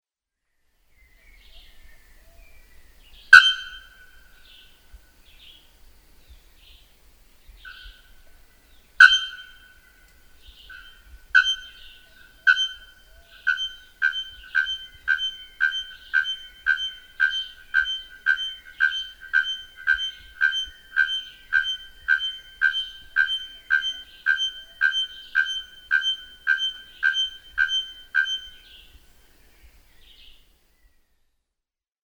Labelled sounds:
Bare-throated Bellbird (Procnias nudicollis)
- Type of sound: song
- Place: Brazil São Luiz do Paraitinga, São Paulo, Brazil
- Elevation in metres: 1000
- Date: 2011-01-02 10:00